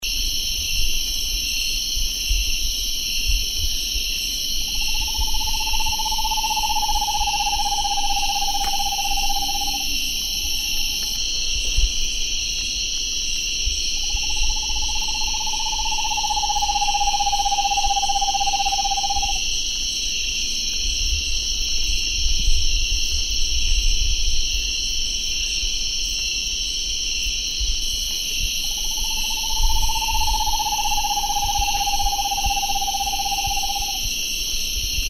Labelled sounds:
Foothill Screech Owl (Megascops roraimae)
- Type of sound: song
- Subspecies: napensis
- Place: Ecuador macas, Ecuador
- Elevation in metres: 1100
- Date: 2010-08-18